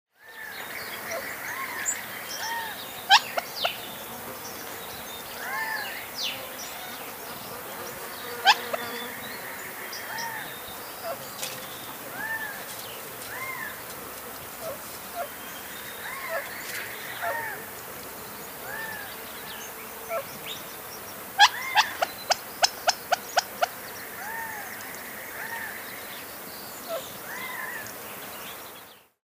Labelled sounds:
Gambel's Quail (Callipepla gambelii)
- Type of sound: call
- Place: bird feeders on Foothills Road, Portal, Arizona, United States
- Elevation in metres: 1400
- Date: 2015-03-30 11:39
- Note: hidden by active bird feeders